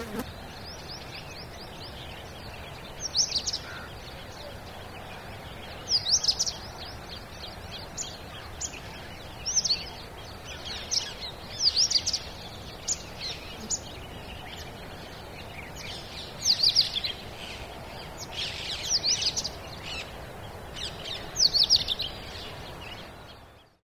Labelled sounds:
Indian Robin (Copsychus fulicatus)
- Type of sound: song